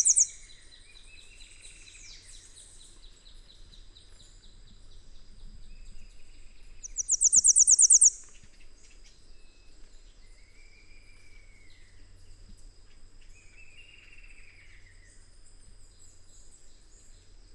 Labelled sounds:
Temminck's Seedeater (Sporophila falcirostris)
- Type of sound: song